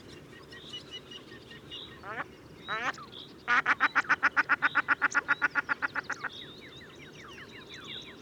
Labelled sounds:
Common Shelduck (Tadorna tadorna)
- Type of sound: call
- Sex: female
- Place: Rødbyhavn, Denmark
- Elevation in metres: 0
- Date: 2009-05-02 09:02
- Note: Also distant male at the end